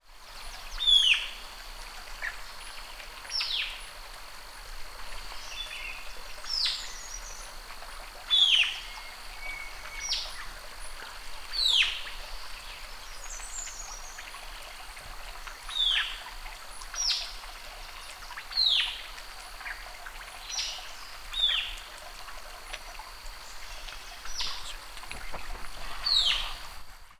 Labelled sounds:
White-capped Tanager (Sericossypha albocristata)
- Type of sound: call
- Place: Napo: 'Cabañas San Isidro', 1-2 km SW Cosanga, Ecuador
- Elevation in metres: 2100
- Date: 2024-03-10 08:54